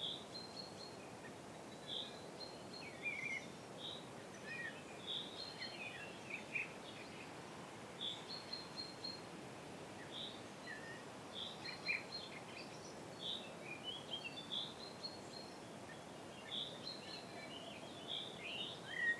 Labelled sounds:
Common Chaffinch (Fringilla coelebs)
- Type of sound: call